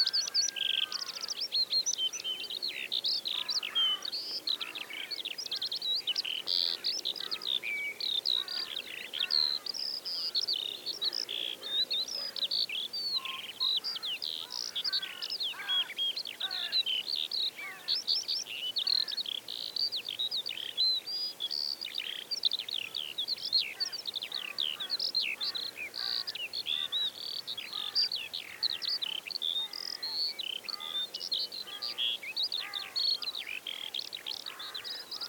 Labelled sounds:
Eurasian Skylark (Alauda arvensis)
- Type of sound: song